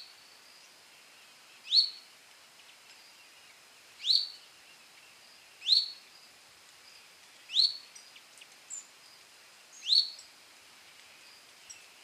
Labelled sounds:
Yellow-olive Flatbill (Tolmomyias sulphurescens)
- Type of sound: call